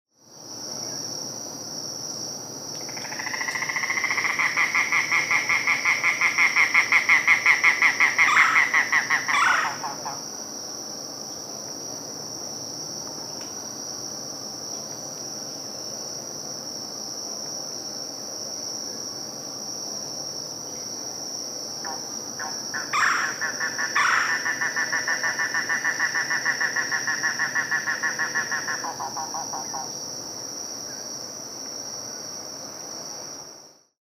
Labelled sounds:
Mangrove Cuckoo (Coccyzus minor)
- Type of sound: song
- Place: Black Point Park and Marina, Miami-Dade County, Florida, United States
- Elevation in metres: 0
- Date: 2016-04-23 06:56